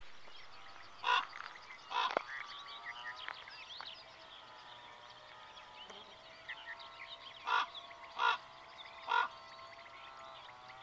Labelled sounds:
Northern Raven (Corvus corax)
- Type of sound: call
- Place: Poretskiy rayon, Chuvashia, Russian Federation
- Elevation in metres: 160
- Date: 2013-06-09 06:30